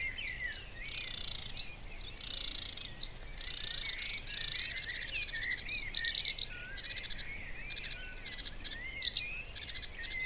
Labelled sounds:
Sedge Warbler (Acrocephalus schoenobaenus)
- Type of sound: song